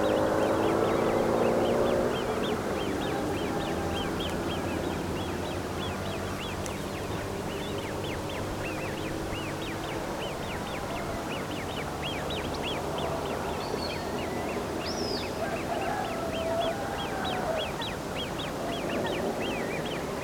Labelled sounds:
Western Marsh Harrier (Circus aeruginosus)
- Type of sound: begging call